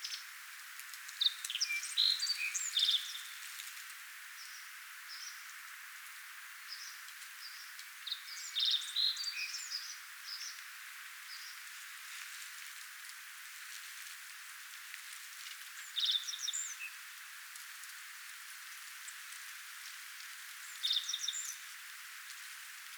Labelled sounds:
Black-faced Bunting (Emberiza spodocephala)
- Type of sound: song